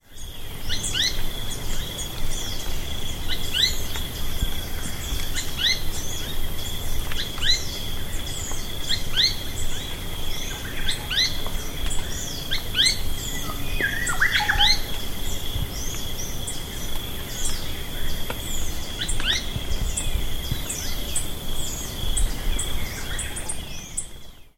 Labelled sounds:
Azara's Spinetail (Synallaxis azarae)
- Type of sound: song
- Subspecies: media
- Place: Unknown road, Santa Rosa de Cabal, Risaralda, Colombia
- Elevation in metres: 2100
- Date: 2018-09-06 07:00